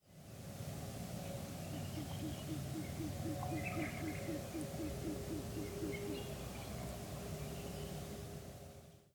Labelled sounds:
Short-eared Owl (Asio flammeus)
- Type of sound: song
- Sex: male
- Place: Skärjavan, Rönnholm, Nordmaling Municipality, Västerbottens län, Sweden
- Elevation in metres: 10
- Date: 2020-05-05 19:30